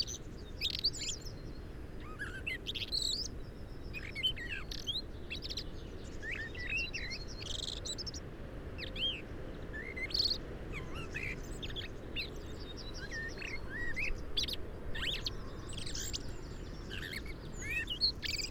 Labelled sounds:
Common Blackbird (Turdus merula)
- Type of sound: song